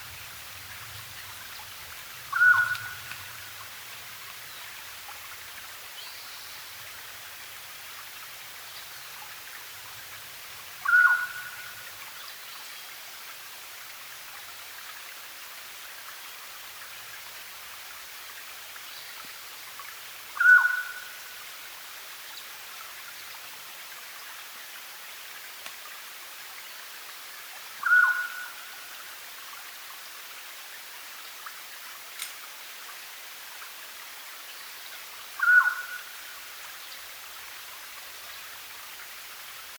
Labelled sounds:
Mountain Quail (Oreortyx pictus)
- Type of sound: song